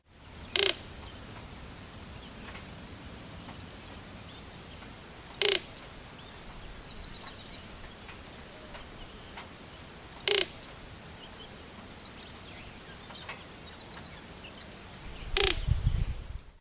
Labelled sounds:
Greater Roadrunner (Geococcyx californianus)
- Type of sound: alarm call
- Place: Lower Rio Grande Valley NWR, Boca Chica Tract, United States
- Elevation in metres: 20
- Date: 2017-08-19 09:30
- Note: I suspect I was near a nest, as the bird came running to ME from down the road! Intervals between "rattles" shortened, three "rattles" were recorded, so one sample was copied to make a good 15-second segment